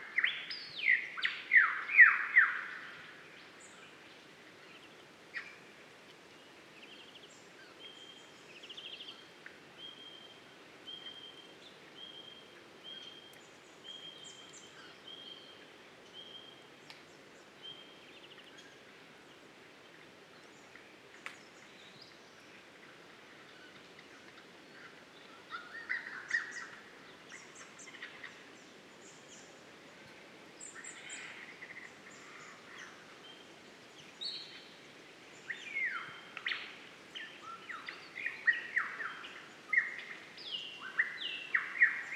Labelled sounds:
Superb Lyrebird (Menura novaehollandiae)
- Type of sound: song